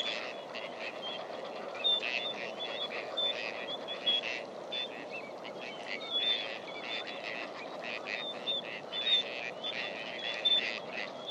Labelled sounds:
Gadwall (Mareca strepera)
- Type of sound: Courtship: female quacks and male high pitched whistles